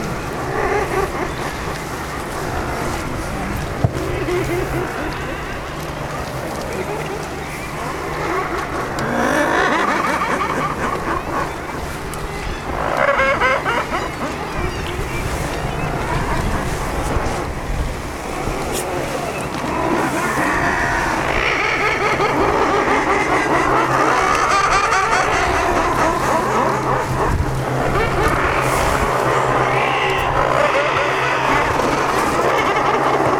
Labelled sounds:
Thick-billed Murre (Uria lomvia)
- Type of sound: call, flight call, song
- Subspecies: lomvia
- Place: Svalbard, Norway
- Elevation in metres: 2
- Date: 2012-07-12 17:30
- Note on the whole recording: Sounds within a huge colony with birds sitting on their nests, as well as some swimming on the sea or flying past our Zodiac